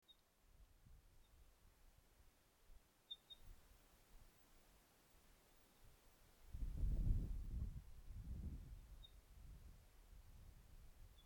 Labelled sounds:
Syrian Serin (Serinus syriacus)
- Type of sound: flight call
- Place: Tabouk, Tabuk Province, Saudi Arabia
- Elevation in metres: 2000
- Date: 2020-12-25 08:30
- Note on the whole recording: Faint calls from a nearby flock. Around 50 birds observed. This is the first record of this species in Saudi Arabia